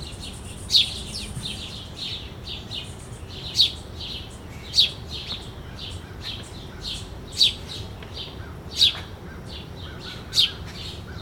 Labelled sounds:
House Sparrow (Passer domesticus)
- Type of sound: call